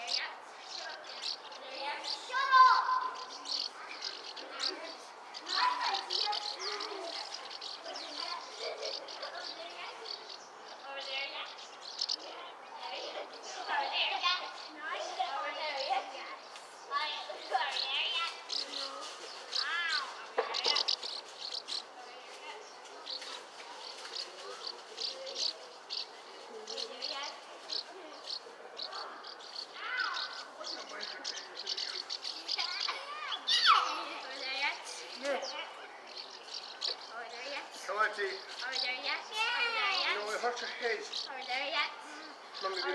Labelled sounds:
Common House Martin (Delichon urbicum)
- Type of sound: flight call